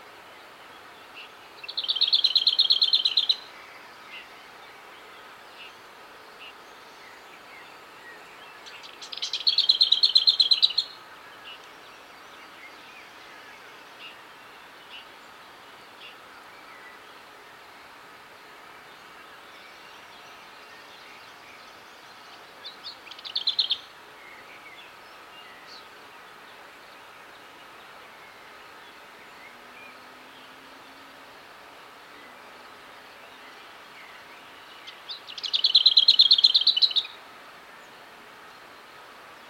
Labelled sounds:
Lesser Whitethroat (Curruca curruca)
- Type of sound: song